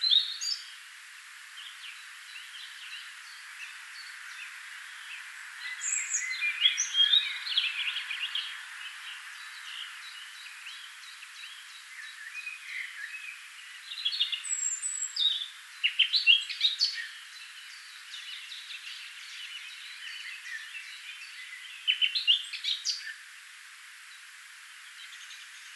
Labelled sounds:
European Robin (Erithacus rubecula)
- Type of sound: song